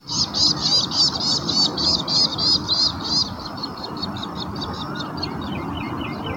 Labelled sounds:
Bronze-winged Jacana (Metopidius indicus)
- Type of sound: alarm call, call
- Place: Chennai, Kanchipuram, Tamil Nadu, India
- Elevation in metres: 40
- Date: 2021-06-09 07:30